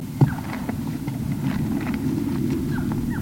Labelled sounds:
Northern Saw-whet Owl (Aegolius acadicus)
- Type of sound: alarm call
- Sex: male
- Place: Big Santa Anita Canyon, San Gabriel Mountains, Los Angeles County, California, United States
- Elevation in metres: 600
- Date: 2017-01-03 18:44
- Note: Three "ksew" calls in response to playback. Some handling noise is also audible. Extracted from the same file as XC349080 but recorded about 1-2 seconds before it. Recorded at an elevation of 2600 feet in a deep canyon with coast live oak, canyon live oak, California bay, and bigleaf maple. Equipment: Sony PCM-M10 recorder, Sennheiser ME62 microphone, and a Telinga 22 inch parabola. Edits to the file: cropped at both ends and amplified by 10 dB. Uploaded because this is a somewhat unusual vocalization by this species and because this is an unusually low elevation for it